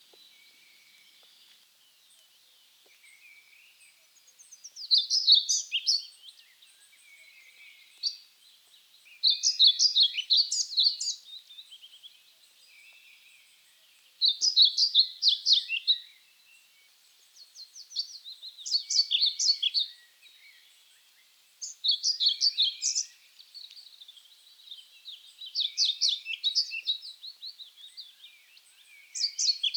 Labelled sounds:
European Pied Flycatcher (Ficedula hypoleuca)
- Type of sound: song
- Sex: male
- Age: adult
- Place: Kreelsche Zand, Ede, Netherlands
- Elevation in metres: 30
- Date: 2022-05-06 06:09